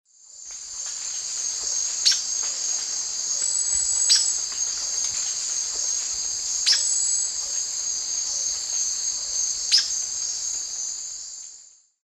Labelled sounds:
Black-tailed Leaftosser (Sclerurus caudacutus)
- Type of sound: call
- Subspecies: brunneus
- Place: Sucumbíos: 'La Selva Jungle Lodge', n bank Río Napo, Ecuador
- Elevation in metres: 220